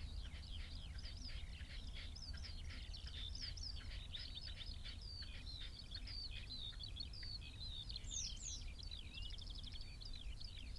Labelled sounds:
Red-legged Partridge (Alectoris rufa)
- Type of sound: call